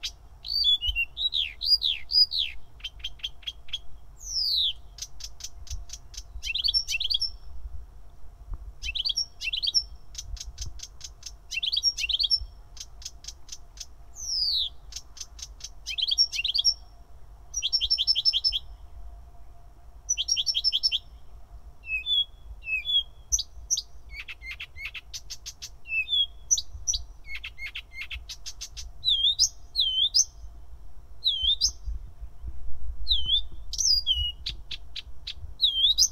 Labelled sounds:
Blyth's Reed Warbler (Acrocephalus dumetorum)